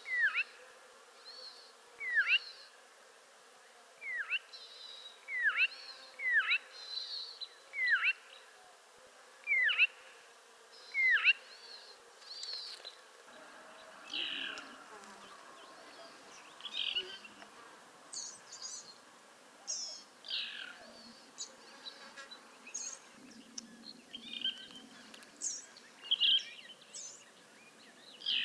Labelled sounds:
Phainopepla (Phainopepla nitens)